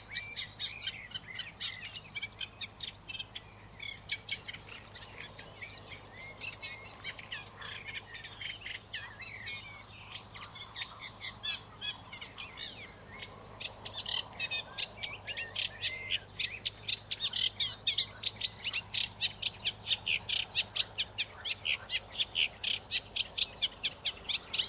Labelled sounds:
Eurasian Reed Warbler (Acrocephalus scirpaceus)
- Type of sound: song
- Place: Saulgé, Vienne, Aquitaine-Limousin-Poitou-Charentes, France
- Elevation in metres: 120
- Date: 2018-05-08 09:30
- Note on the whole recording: Bank of a pond, reed bed. Second part of a 36 minutes-long recording. Follows XC440361